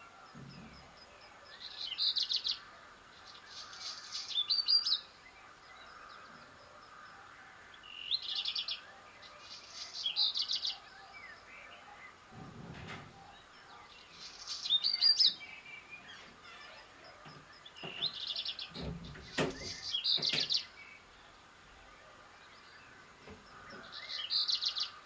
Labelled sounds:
Black Redstart (Phoenicurus ochruros)
- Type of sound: song